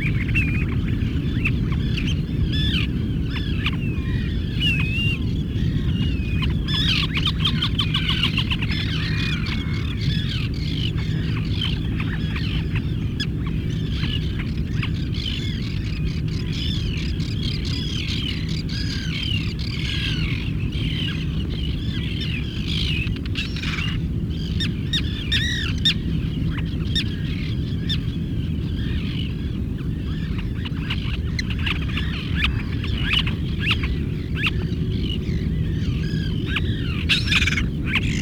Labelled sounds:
Semipalmated Plover (Charadrius semipalmatus)
- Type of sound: call